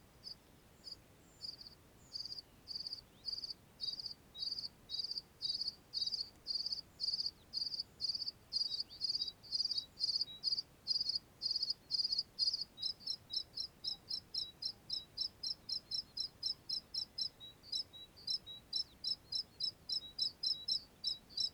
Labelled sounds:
Bluethroat (Luscinia svecica)
- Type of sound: song